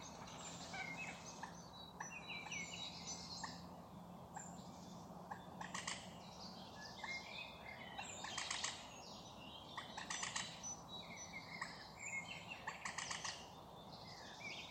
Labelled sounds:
Common Moorhen (Gallinula chloropus)
- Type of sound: alarm call